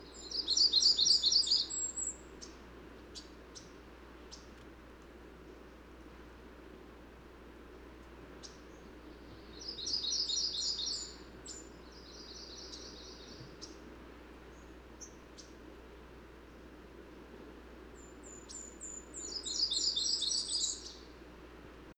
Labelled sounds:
Golden-crowned Kinglet (Regulus satrapa)
- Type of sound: song
- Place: John Prince Research Forest, Canada
- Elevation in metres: 750
- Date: 2022-05-18 06:30